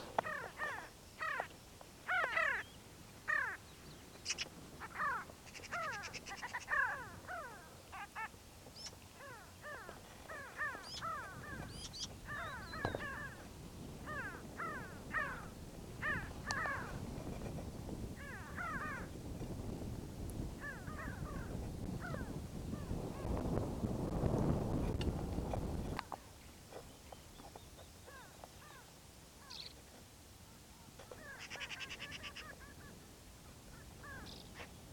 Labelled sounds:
Pin-tailed Sandgrouse (Pterocles alchata)
- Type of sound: flight call
- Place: El Planeron SEO reserve, Campo de Belchite (near Belchite), Zaragoza, Aragón, Spain
- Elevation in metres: 260
- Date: 2022-07-05 18:00